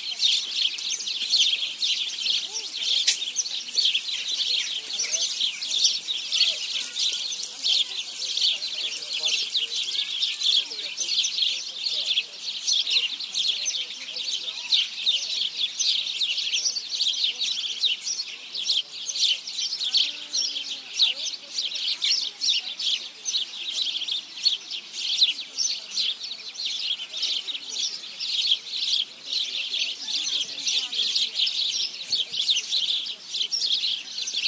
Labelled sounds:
House Sparrow (Passer domesticus)